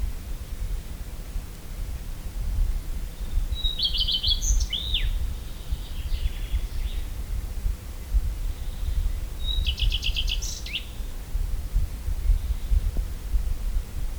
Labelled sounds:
Common Redstart (Phoenicurus phoenicurus)
- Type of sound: song